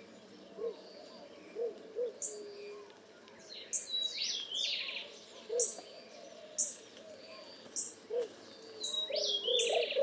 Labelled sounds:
Russet-crowned Motmot (Momotus mexicanus)